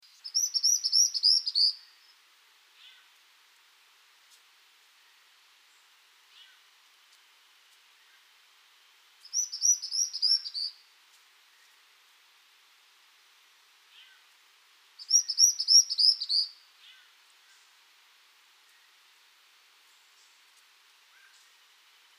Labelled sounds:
Squamate Antbird (Myrmoderus squamosus)
- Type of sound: song
- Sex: male
- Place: Intervales State Park. Carmo road, Brazil
- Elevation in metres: 900
- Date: 2002-08-11 16:47
- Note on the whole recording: montane forest - natural and after playback